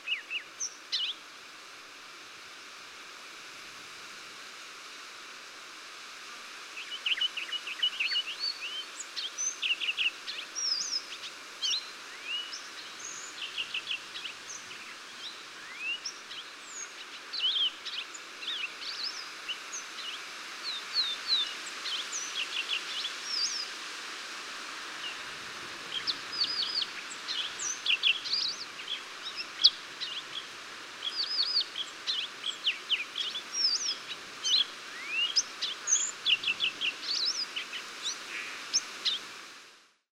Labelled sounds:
Reichard's Seedeater (Crithagra reichardi)
- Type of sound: song